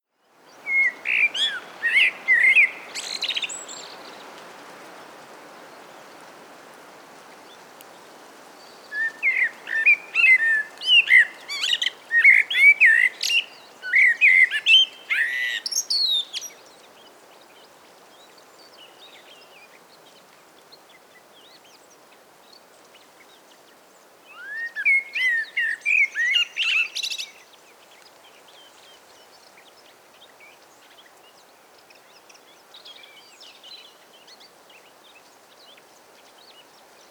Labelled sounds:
Common Blackbird (Turdus merula)
- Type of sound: song
- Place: Roussayrolles, Tarn, Occitanie, France
- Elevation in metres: 360
- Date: 2018-04-15 20:00